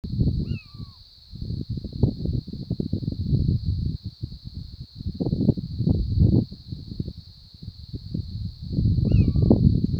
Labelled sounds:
Little Owl (Athene noctua)
- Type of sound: call
- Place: Petriano, Provincia di Pesaro e Urbino, Marche, Italy
- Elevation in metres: 190
- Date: 2017-05-19 21:30
- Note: in the country. Can be a Athene noctua? Or...?